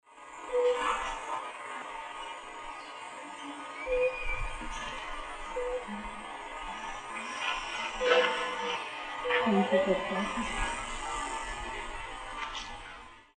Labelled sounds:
Blue Ground Dove (Claravis pretiosa)
- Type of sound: song
- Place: Pueblo Nuevo, Km 42, San Andres de Tumaco, Nariño, Colombia
- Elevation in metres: 20
- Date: 2020-02-04 15:00